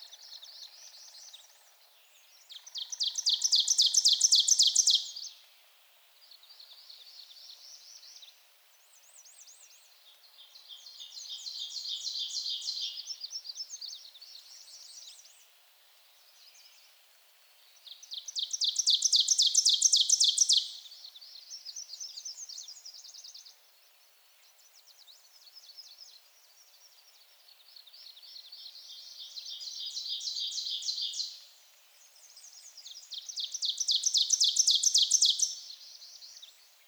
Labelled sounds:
Ovenbird (Seiurus aurocapilla)
- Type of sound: song